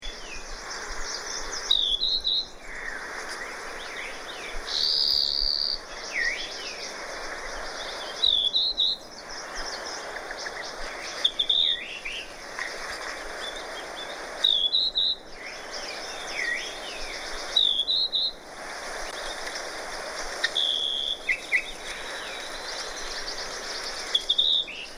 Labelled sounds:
Firethroat (Calliope pectardens)
- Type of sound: song
- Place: Wuyipeng Research Station, Wolong, Sichuan, China
- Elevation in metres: 2800
- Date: 2016-05-15 08:41